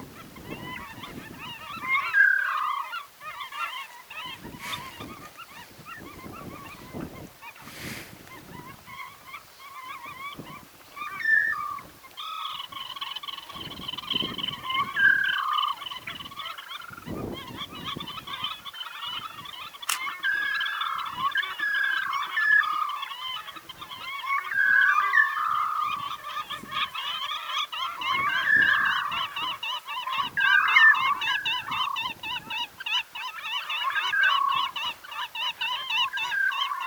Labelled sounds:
Hooded Grebe (Podiceps gallardoi)